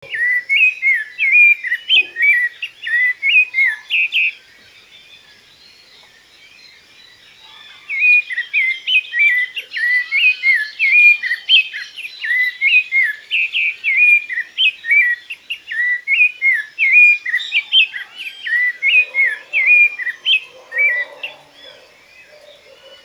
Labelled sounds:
Rufous-bellied Thrush (Turdus rufiventris)
- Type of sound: song
- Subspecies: rufiventris
- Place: Pelotas, Pelotas, Rio Grande do Sul, Brazil
- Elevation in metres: 10
- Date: 2015-10-31 06:30